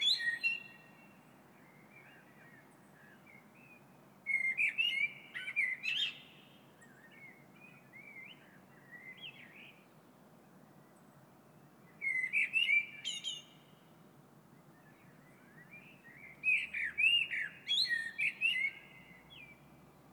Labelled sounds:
Common Blackbird (Turdus merula)